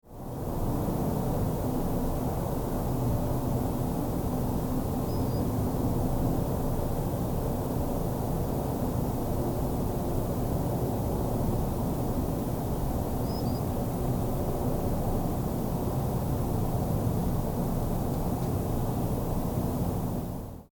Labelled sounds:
Common Sandpiper (Actitis hypoleucos)
- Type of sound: nocturnal flight call
- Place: Pihlajamäki, Helsinki, Uusimaa, Finland
- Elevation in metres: 40
- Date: 2020-04-27 00:42